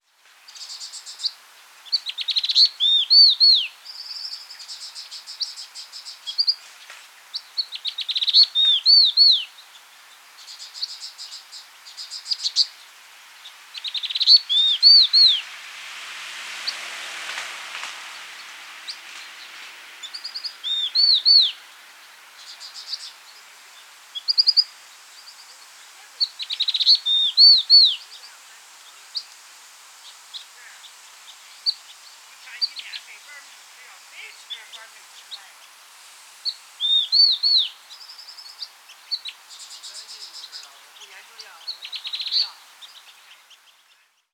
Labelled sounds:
Vinous-throated Parrotbill (Sinosuthora webbiana)
- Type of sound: call, song
- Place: 大宁水库及其东部永定河废弃河道, Beijing, China
- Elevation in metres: 50
- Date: 2023-04-01 08:00
- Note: call of a particularly excited bird from the flock in bushes, calling while standing at the upper part of the bush, standing out unlike its noisy-and-secretive nature